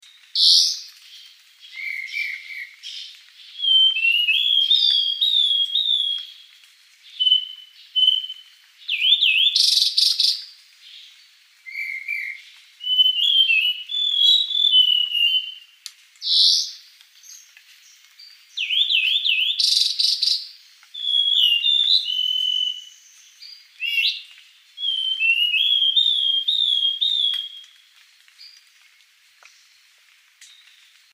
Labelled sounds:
White-tailed Flycatcher (Cyornis concretus)
- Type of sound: song
- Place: Cuc Phuong National Park, Vietnam
- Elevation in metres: 500
- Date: 2010-03-20